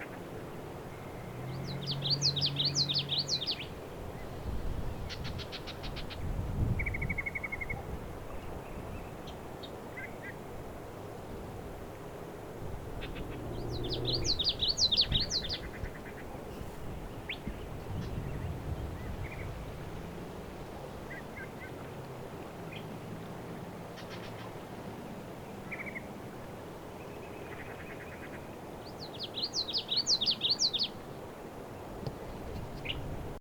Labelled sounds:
Common Yellowthroat (Geothlypis trichas)
- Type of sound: song